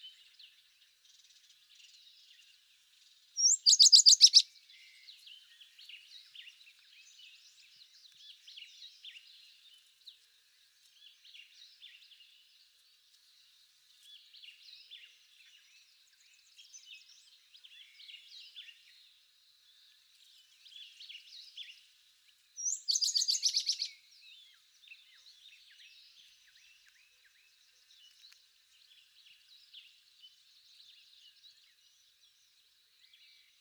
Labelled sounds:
Oaxaca Sparrow (Aimophila notosticta)
- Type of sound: song